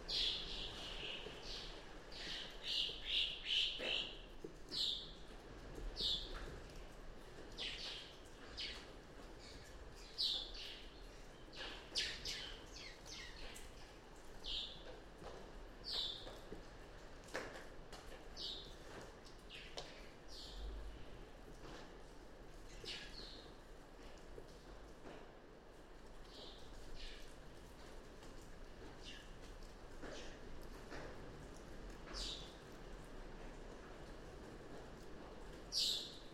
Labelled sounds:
Grey-breasted Martin (Progne chalybea)
- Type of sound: call